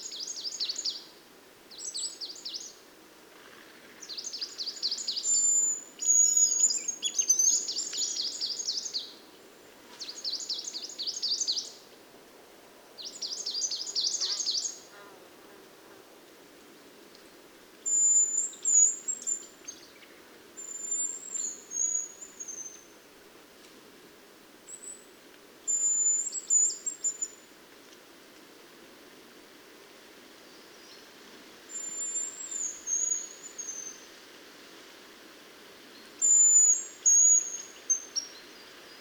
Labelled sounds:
Hazel Grouse (Tetrastes bonasia)